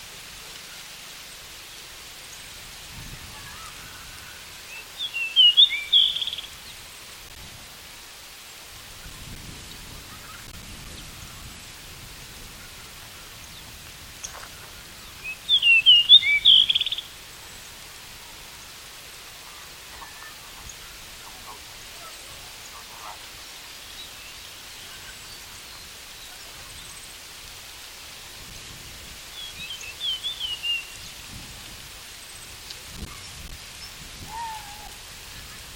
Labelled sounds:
Pied Bush Chat (Saxicola caprata)
- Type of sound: song